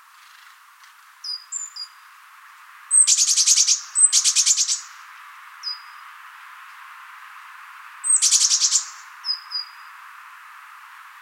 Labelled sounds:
Eurasian Blue Tit (Cyanistes caeruleus)
- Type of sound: call